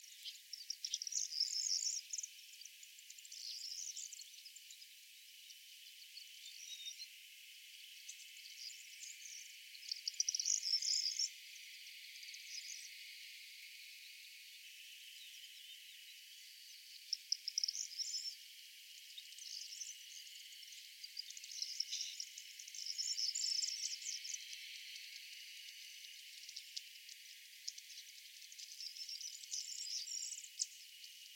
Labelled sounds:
Corn Bunting (Emberiza calandra)
- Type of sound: song
- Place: Canal Colector del Este, La Janda, Barbate, Spain
- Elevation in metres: 55
- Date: 2016-10-07 11:30